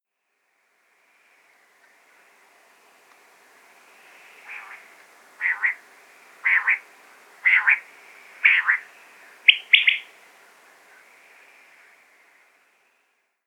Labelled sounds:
Common Quail (Coturnix coturnix)
- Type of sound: nocturnal flight call, song
- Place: Arnhem, Arnhem, Gelderland, Netherlands
- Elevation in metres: 10
- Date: 2019-06-04 00:11
- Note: Loud and clear!